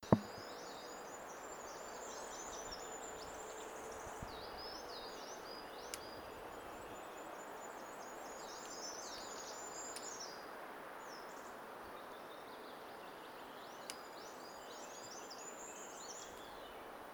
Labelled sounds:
Goldcrest (Regulus regulus)
- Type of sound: song
- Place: Nairn, Laikenbuie farm, United Kingdom
- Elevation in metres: 70
- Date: 2019-05-03 14:30